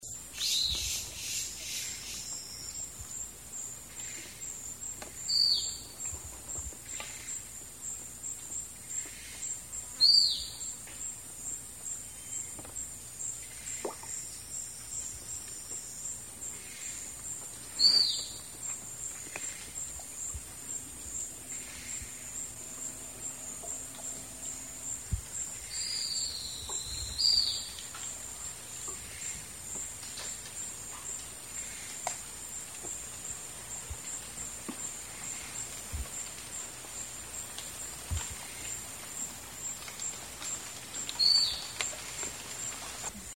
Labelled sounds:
Amazonian Scrub Flycatcher (Sublegatus obscurior)
- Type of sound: call
- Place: Sacha Lodge, Sucumbios, Ecuador
- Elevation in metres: 250
- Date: 2007-02-16 11:00
- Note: Natural vocalizations from a bird sitting 12-15m in 'igapo' forest along stillwater creek